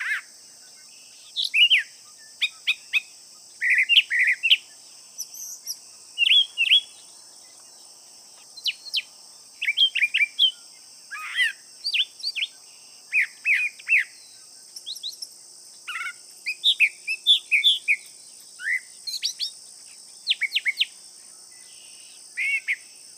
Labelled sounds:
Brown Thrasher (Toxostoma rufum)
- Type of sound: song